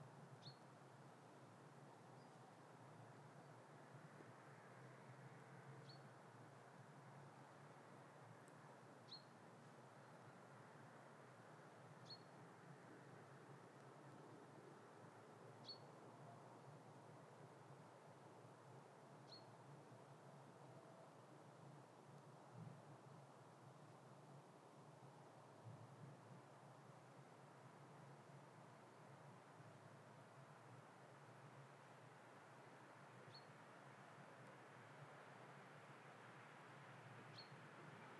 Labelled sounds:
Great Tit (Parus major)
- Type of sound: call
- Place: Bobingen / Schwettinger -in Bayern, Germany
- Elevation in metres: 518
- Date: 2022-12-12